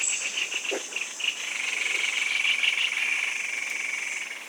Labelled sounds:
White-bibbed Babbler (Stachyris thoracica)
- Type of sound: alarm call
- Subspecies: orientalis
- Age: adult
- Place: Pronojiwo, Kabupaten Lumajang, Jawa Timur, Indonesia
- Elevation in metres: 850
- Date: 2020-01-08 10:30
- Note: Amplified. Alarm call from a pair